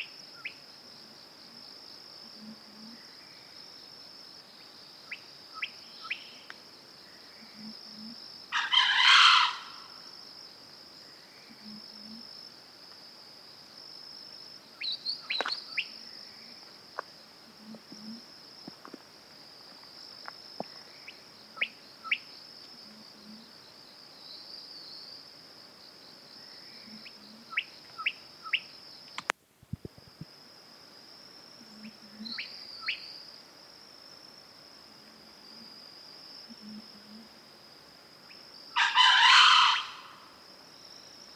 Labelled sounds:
Green Junglefowl (Gallus varius)
- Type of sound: call